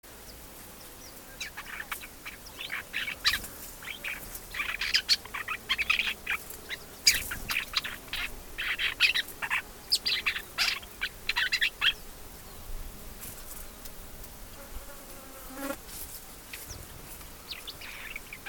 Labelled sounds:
Booted Warbler (Iduna caligata)
- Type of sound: subsong
- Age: juvenile
- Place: Staroye Kotyakovo, Batyrevskiy rayon, Chuvash Republic, Russian Federation
- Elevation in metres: 170
- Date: 2014-07-24 07:00